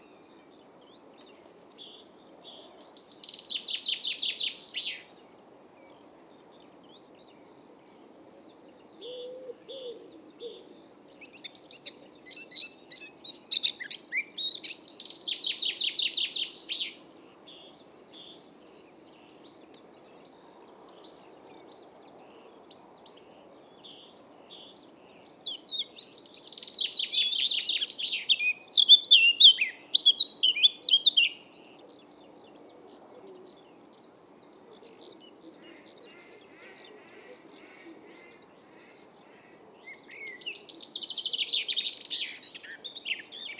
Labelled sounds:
Common Chaffinch (Fringilla coelebs)
- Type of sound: song